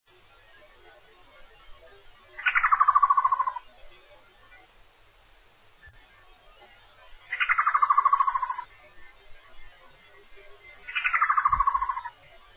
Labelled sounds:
Manu Antbird (Cercomacra manu)
- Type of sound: call
- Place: Camp Site Sepriato2, Cusco, coordinates-11.49, -72.47, Peru
- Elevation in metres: 400
- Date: 2005-07-24 10:00
- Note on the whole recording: Bird hidden in climbing bamboo